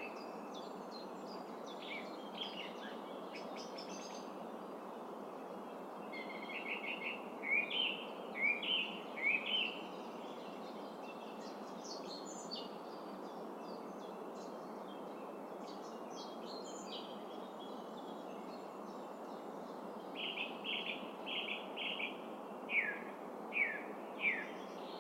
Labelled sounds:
Song Thrush (Turdus philomelos)
- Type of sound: song